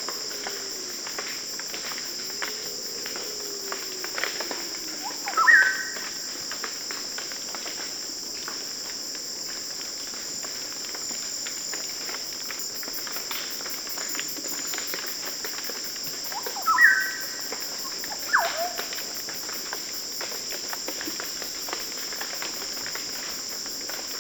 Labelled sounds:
Dusky-brown Oriole (Oriolus phaeochromus)
- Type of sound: song